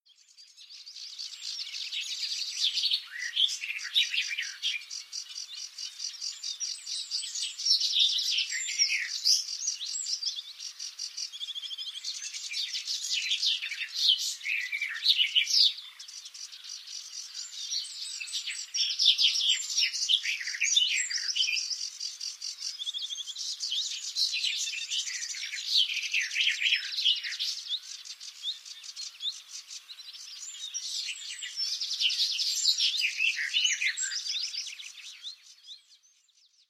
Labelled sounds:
Garden Warbler (Sylvia borin)
- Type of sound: song
- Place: Cherwell (near Oddington), Oxfordshire, England, United Kingdom
- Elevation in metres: 60
- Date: 2014-06-07 05:30